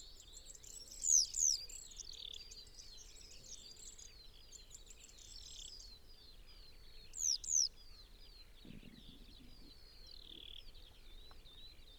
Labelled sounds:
Western Yellow Wagtail (Motacilla flava)
- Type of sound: call